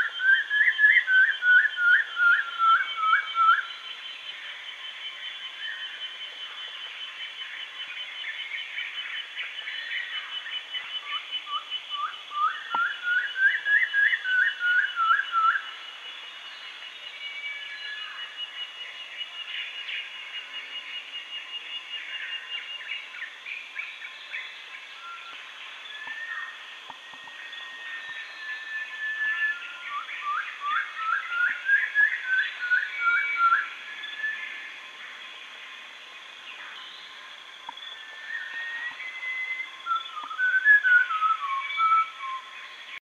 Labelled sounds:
Blue-shouldered Robin-Chat (Cossypha cyanocampter)
- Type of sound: song